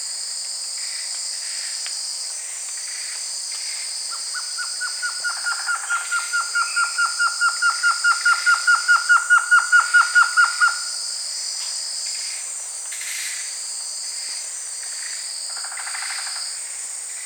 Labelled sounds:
Blue-crowned Trogon (Trogon curucui)